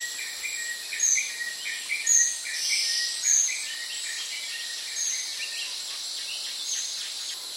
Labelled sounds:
Oriental Dwarf Kingfisher (Ceyx erithaca)
- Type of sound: call, flight call
- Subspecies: motleyi
- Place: Tabin Wildlife Preserve, Lahad Datu, Sabah, Malaysia
- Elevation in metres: 280
- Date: 2013-08-24 10:00
- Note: Flashing past through the forest, tailorbird in the foreground